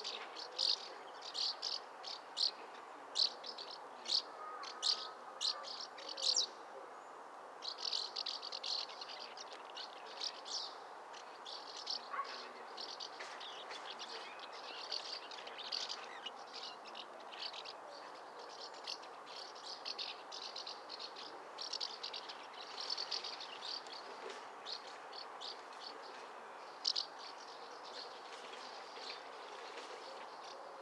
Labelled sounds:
Common House Martin (Delichon urbicum)
- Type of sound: flight call